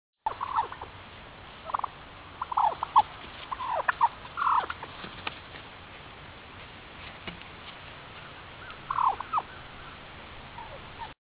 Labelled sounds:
Wild Turkey (Meleagris gallopavo)
- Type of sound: call
- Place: Tama (near Burlington), Des Moines, Iowa, United States
- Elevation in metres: 220
- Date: 2019-12-22 08:30